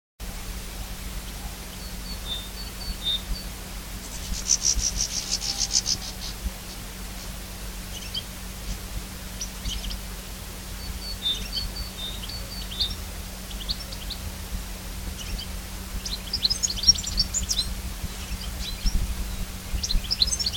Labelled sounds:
European Goldfinch (Carduelis carduelis)
- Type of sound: call, song
- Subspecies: balcanica
- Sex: male
- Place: Stankovo nive, Strelcha, Pazardzhik Province, Bulgaria
- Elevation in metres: 600
- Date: 2015-04-11 19:44